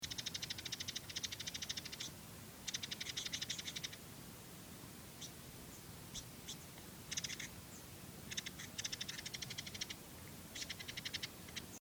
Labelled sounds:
Redthroat (Pyrrholaemus brunneus)
- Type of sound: call
- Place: Paynes Find, Western Australia, Australia
- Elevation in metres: 400
- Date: 2013-11-10 06:31